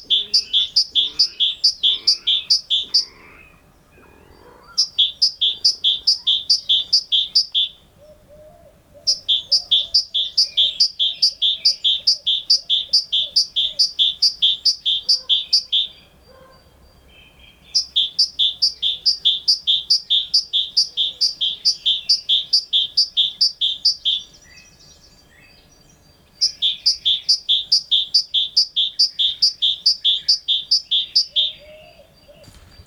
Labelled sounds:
Great Tit (Parus major)
- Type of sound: song